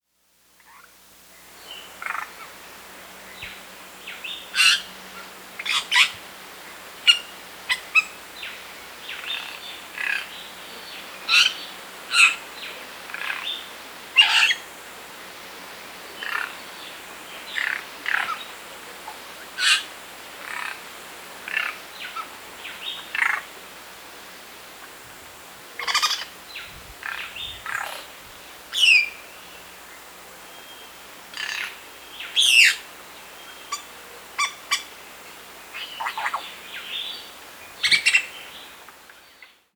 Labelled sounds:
Yellow-rumped Cacique (Cacicus cela)
- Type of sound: call
- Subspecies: cela
- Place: Caño Orosi, Finca Candalayes, Vereda Candalayes, Trinidad, Casanare, Colombia
- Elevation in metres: 180
- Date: 2012-07-19 12:30